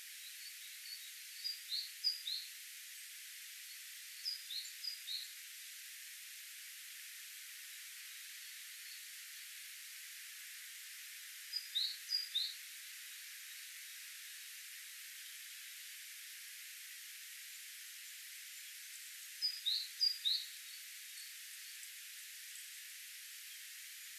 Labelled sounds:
Goldcrest (Regulus regulus)
- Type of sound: song